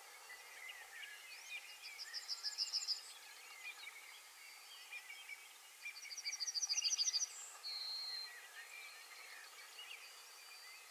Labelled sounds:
Yellowhammer (Emberiza citrinella)
- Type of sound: song